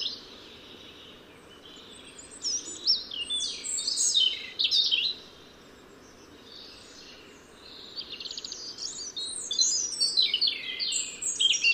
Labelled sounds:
European Robin (Erithacus rubecula)
- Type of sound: song